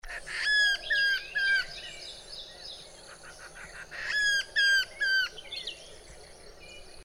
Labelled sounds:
Stork-billed Kingfisher (Pelargopsis capensis)
- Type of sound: call
- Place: Pale-Velsao, Goa, India
- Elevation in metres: 10
- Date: 2015-07-04 07:00
- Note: Not seen bird while calling but saw a stork-billed kingfisher in flight,flying out from direction of call